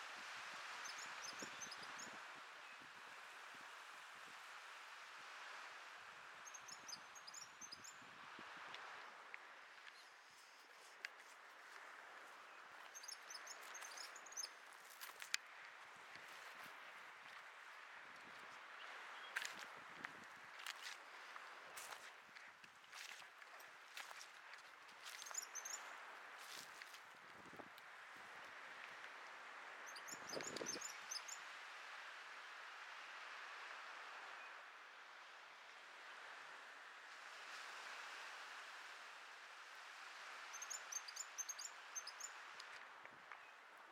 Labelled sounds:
Cattle Tyrant (Machetornis rixosa)